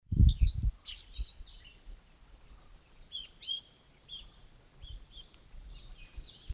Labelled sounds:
Square-tailed Bulbul (Hypsipetes ganeesa)
- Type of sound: flight call
- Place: Mhadei Wildlife Sanctuary (near Surla), North Goa, Goa, India
- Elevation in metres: 750
- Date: 2014-12-26 10:30